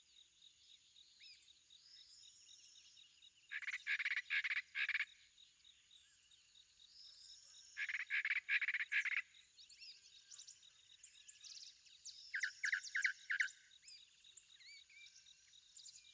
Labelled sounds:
Northern Mockingbird (Mimus polyglottos)
- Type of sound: song